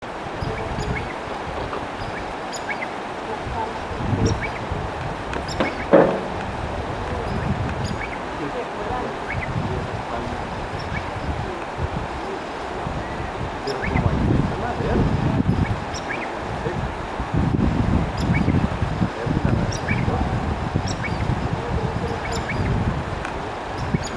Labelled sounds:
Groove-billed Ani (Crotophaga sulcirostris)
- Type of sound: song
- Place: Parque Nacional Montecristo, Metapan, Santa Ana, El Salvador
- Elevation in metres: 800
- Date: 2013-10-21 16:00